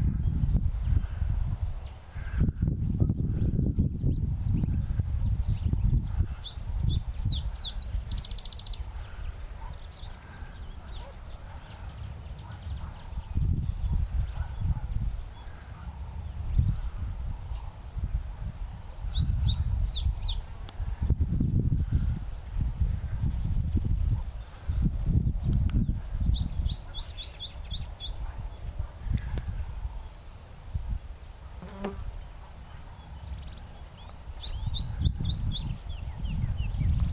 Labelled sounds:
White-bellied Sunbird (Cinnyris talatala)
- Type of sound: call